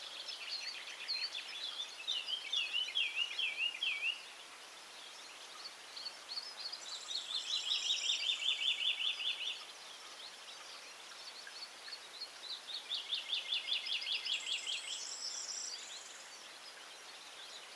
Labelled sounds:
Woodlark (Lullula arborea)
- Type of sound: song